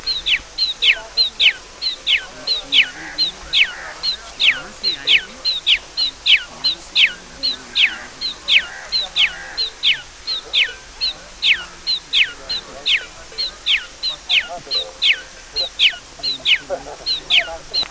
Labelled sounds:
Striated Babbler (Argya earlei)
- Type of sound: call
- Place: Harike, Punjab, India
- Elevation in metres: 200
- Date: 2016-01-10 07:00